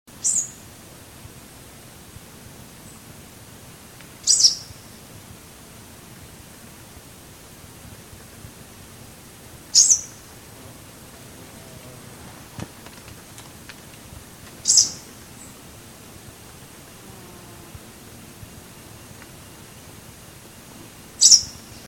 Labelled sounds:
Yellow-bellied Dacnis (Dacnis flaviventer)
- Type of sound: call
- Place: Cristalino Jungle Lodge, MT, Brazil
- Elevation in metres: 230
- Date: 2006-10-17 09:20
- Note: in response to pishing and owl imitations